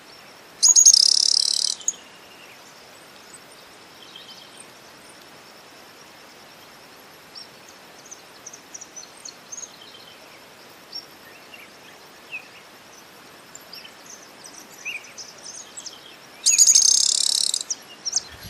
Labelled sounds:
Tufted Tit-Spinetail (Leptasthenura platensis)
- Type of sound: song
- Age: adult
- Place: Parque Estadual do Esphinillo Barra do Quaraí, Brazil
- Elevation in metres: 70
- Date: 2021-11-03 10:16